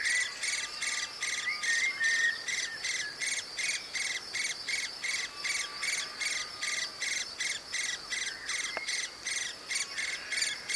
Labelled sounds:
Great Spotted Woodpecker (Dendrocopos major)